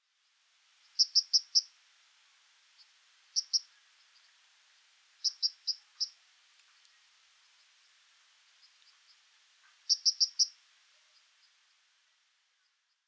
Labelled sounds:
Plain Prinia (Prinia inornata)
- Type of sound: call
- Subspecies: extensicauda
- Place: Boun Neua, Phongsali, Laos
- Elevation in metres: 950
- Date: 2020-12-10 08:00